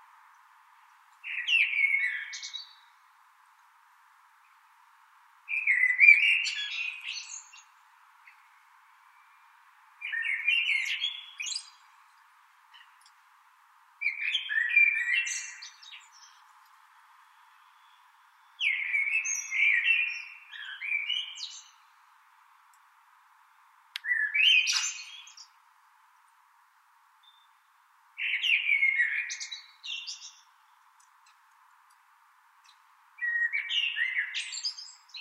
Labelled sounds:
Common Blackbird (Turdus merula)
- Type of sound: song